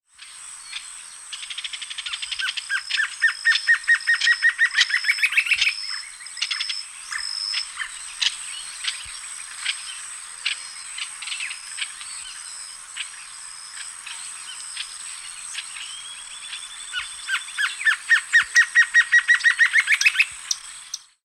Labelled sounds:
Black-crested Antshrike (Sakesphorus canadensis)
- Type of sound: song
- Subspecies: trinitatis
- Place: Boca de Macareo, Delta Amac, Venezuela
- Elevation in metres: 20
- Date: 1994-10-19 07:15
- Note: ID certainty 100%. (Archiv. tape 13 side A track 5 seq. A)